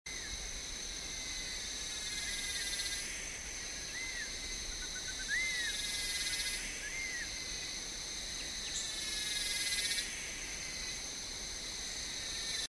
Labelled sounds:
Black Hawk-Eagle (Spizaetus tyrannus)
- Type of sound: song
- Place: Atibaia, São Paulo, Brazil
- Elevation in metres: 800
- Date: 2015-04-25 11:30